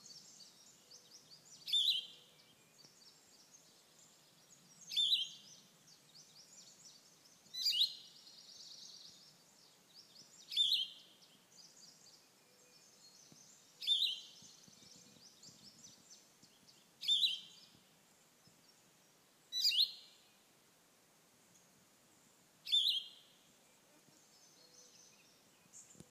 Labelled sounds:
Blue-headed Vireo (Vireo solitarius)
- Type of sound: song
- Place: Sprewell Bluff WMA, Meriwether County, Georgia, United States
- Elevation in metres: 240
- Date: 2016-06-10 10:00